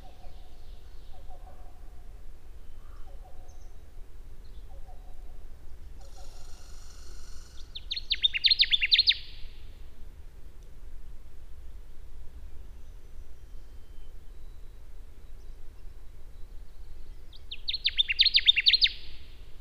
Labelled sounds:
Connecticut Warbler (Oporornis agilis)
- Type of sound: song